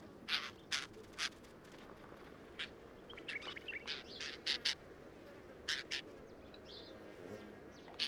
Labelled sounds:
Red-tailed Wheatear (Oenanthe chrysopygia)
- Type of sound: call
- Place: Masafi, Ras al Khaimah, United Arab Emirates
- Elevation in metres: 500
- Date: 2022-10-27 08:00